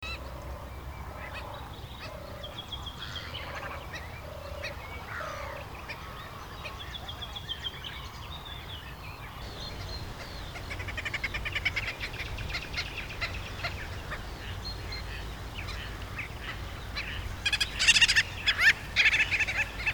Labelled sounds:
Gull-billed Tern (Gelochelidon nilotica)
- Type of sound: call
- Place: Arles, Bouches-du-Rhone, Provence-Alpes-Côte d'Azur, France
- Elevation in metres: 0
- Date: 1995-05-03